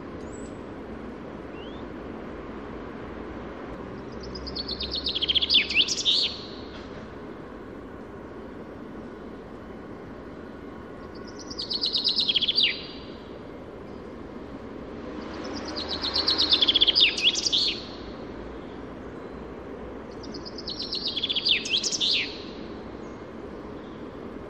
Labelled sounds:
Common Chaffinch (Fringilla coelebs)